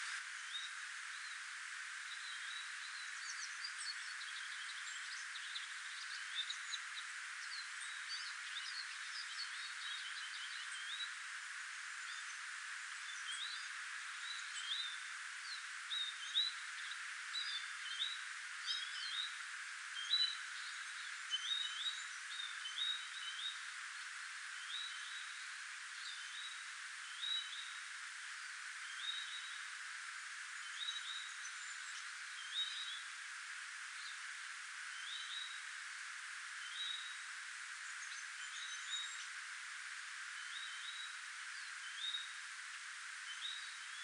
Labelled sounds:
Eurasian Siskin (Spinus spinus)
- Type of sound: call, flight call, song
- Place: Siebentischwald, Augsburg, Bavarian Swabia, Bavaria(katta 1), Germany
- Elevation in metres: 500
- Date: 2016-02-11 07:30